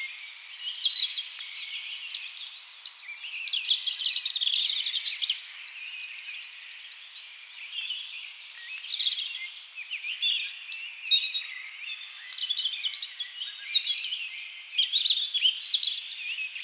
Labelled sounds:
European Robin (Erithacus rubecula)
- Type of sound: song